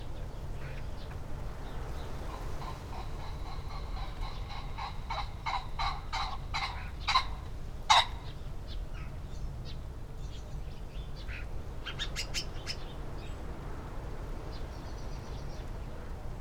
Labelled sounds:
Common Pheasant (Phasianus colchicus)
- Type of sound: call, flight call
- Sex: male
- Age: adult
- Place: Ryedale District, (near Helperthorpe), North Yorkshire, England, United Kingdom
- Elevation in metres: 80
- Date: 2020-01-05 09:04
- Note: Pheasant call ... SASS ... not filtered ... background noise ... taken from extended recording